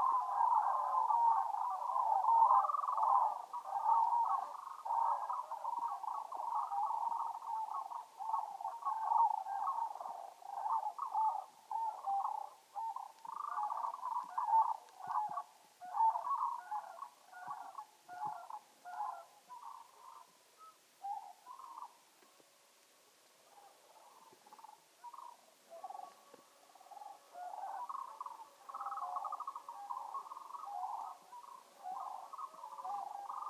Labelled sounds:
Sandhill Crane (Antigone canadensis)
- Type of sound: call